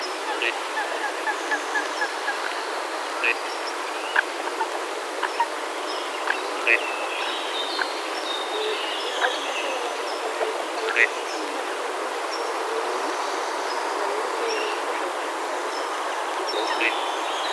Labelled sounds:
Gadwall (Mareca strepera)
- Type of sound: call
- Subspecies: strepera
- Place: Karower Teiche, Berlin, Germany
- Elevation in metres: 50
- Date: 2014-05-29 07:51
- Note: call, 5 times during recording